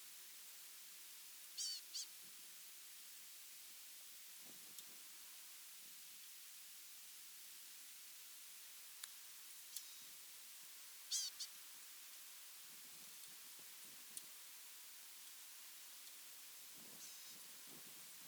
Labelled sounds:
Blue-grey Gnatcatcher (Polioptila caerulea)
- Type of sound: call